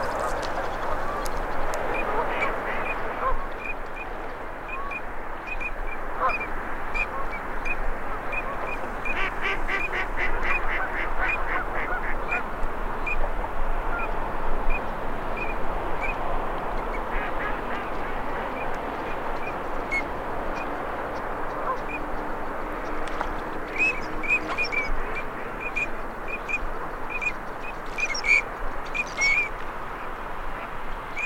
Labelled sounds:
Green-winged Teal (Anas carolinensis)
- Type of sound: call